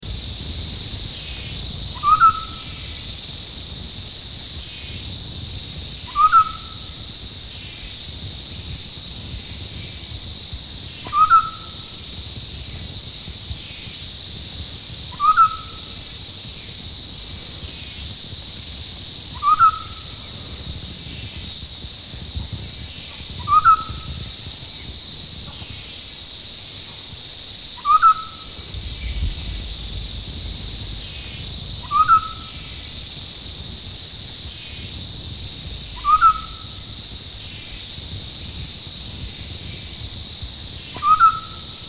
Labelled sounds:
Sunda Scimitar Babbler (Pomatorhinus bornensis)
- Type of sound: call, song
- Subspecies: bornensis
- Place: near Borneo Rainforest Lodge, Danum Valley, Sabah, Malaysia
- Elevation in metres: 125
- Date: 1996-12-24 08:30